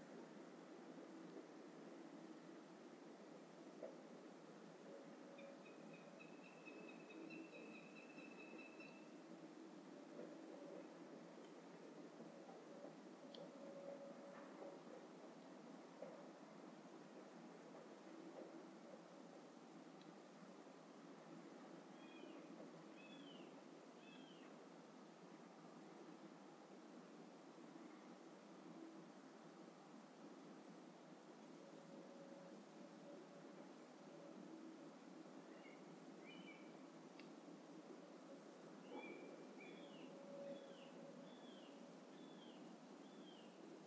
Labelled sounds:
Northern Goshawk (Accipiter gentilis)
- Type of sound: call